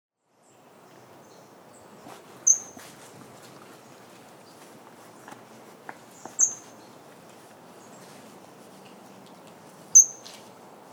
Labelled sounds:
Cordilleran Flycatcher (Empidonax occidentalis)
- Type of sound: call
- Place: San Jose del Pacifico, Oaxaca, Mexico
- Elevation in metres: 2600
- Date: 2018-12-16 12:30